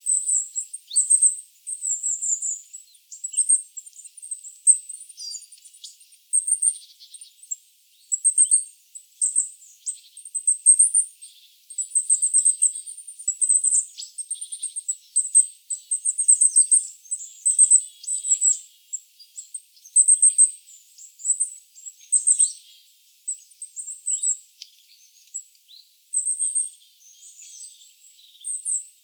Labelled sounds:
Coal Tit (Periparus ater)
- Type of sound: call, contact call
- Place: Augsburg, Haunstetten-Ost, Siebentischwald, Germany
- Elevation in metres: 500
- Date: 2013-09-14 08:00